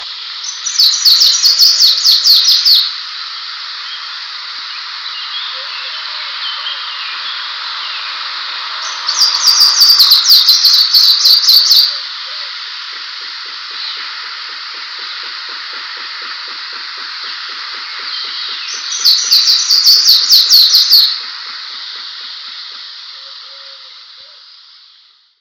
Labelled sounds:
Greenish Warbler (Phylloscopus trochiloides)
- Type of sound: song
- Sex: male
- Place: Marmurowa 02 (near Warszawa), Warszawa, Mazowieckie, Poland
- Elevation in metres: 100
- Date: 2018-06-16 10:00
- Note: Recorded with a phone